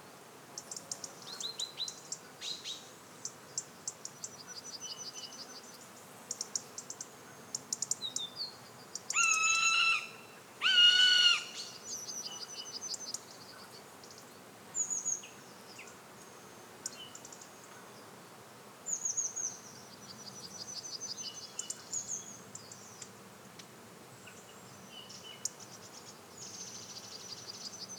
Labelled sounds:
Common Buzzard (Buteo buteo)
- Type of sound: begging call